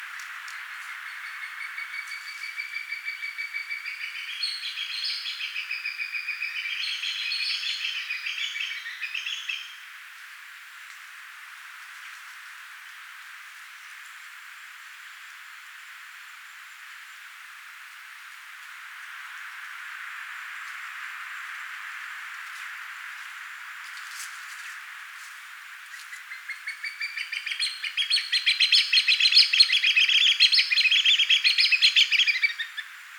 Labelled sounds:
Crowned Hornbill (Lophoceros alboterminatus)
- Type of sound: song
- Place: Funo camp, Chita Forest, southern Udzungwa Scarp, Tanzania
- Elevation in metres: 896
- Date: 2019-07-05 10:40